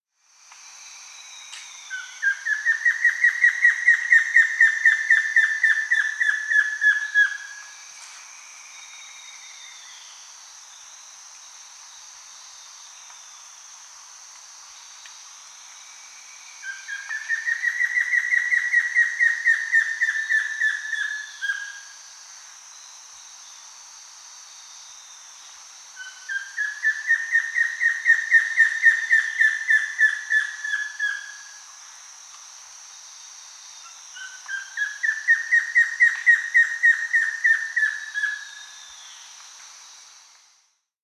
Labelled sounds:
Buff-throated Woodcreeper (Xiphorhynchus guttatus)
- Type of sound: song
- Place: Pantiacolla Lodge, Madre de Dios, Peru
- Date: 2009-07-27 11:00
- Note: ID certainty 100%. (Archiv. tape 545 side A track 78 seq. A)